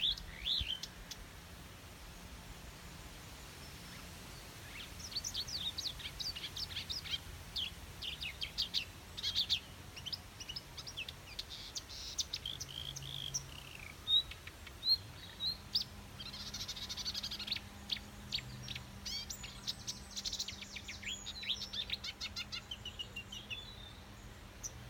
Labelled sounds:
Marsh Warbler (Acrocephalus palustris)